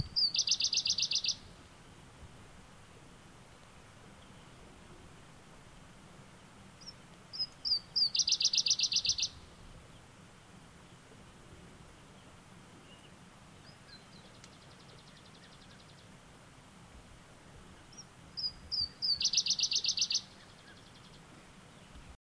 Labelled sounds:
Barratt's Warbler (Bradypterus barratti)
- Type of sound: song
- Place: Grahamstown, Western District, Eastern Cape, South Africa
- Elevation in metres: 500
- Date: 2015-04-19 08:30
- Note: Seen in bracken in a valley with a stream flowing through it